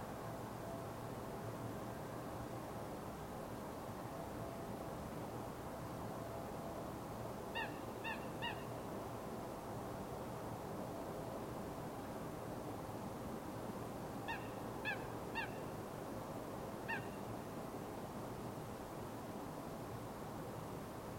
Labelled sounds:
Eurasian Coot (Fulica atra)